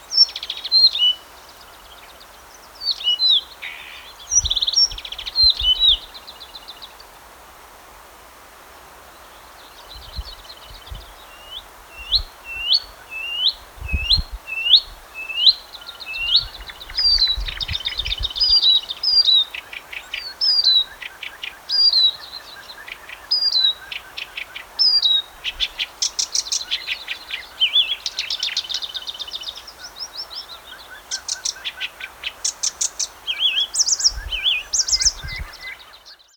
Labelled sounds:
Blyth's Reed Warbler (Acrocephalus dumetorum)
- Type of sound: song